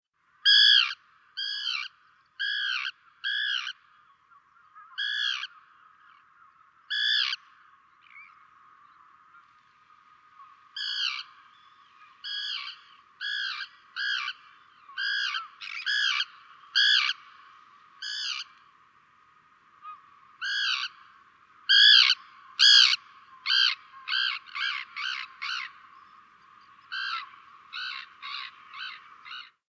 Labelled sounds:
Common Tern (Sterna hirundo)
- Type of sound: alarm call
- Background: (Achtergrond: Grote Stern)
- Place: Voorhaven Zeebrugge, West-Vlaanderen, Belgium
- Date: 2007-05-20 09:10